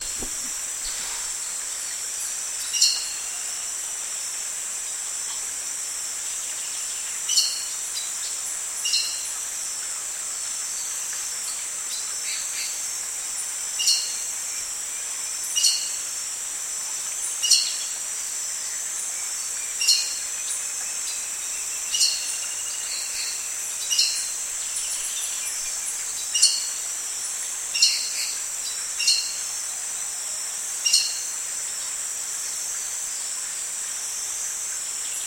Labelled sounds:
Black-necked Aracari (Pteroglossus aracari)
- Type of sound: song
- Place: Roura, Montagne des Chevaux, French Guiana
- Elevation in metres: 110
- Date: 2018-02-13 09:00